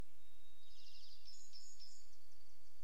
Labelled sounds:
Dark-eyed Junco (Junco hyemalis)
- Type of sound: song
- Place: Fort Smith, Unorganized (near Lutselk'e), Fort Smith Region, Northwest Territories, Canada
- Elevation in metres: 400
- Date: 2019-06-13 06:59